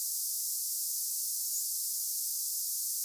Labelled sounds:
Chipping Sparrow (Spizella passerina)
- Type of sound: nocturnal flight call
- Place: Rahway, Union County, New Jersey, United States
- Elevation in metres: 10
- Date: 2022-04-12 23:00